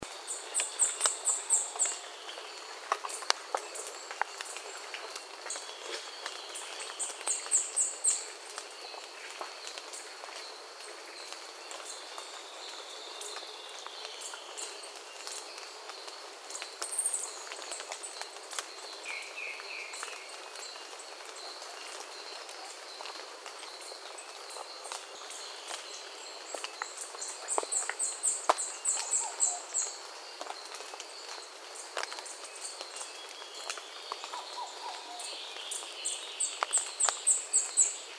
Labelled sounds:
Grey-crowned Tetraka (Xanthomixis cinereiceps)
- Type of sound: call, song
- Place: Vohiparara trail, Ranomafana NP, Fianarantsoa Prov., Madagascar
- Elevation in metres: 1200
- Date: 2008-11-20 06:30